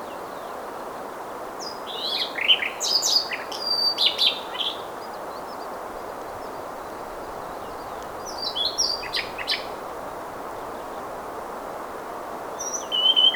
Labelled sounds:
Siberian Rubythroat (Calliope calliope)
- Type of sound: song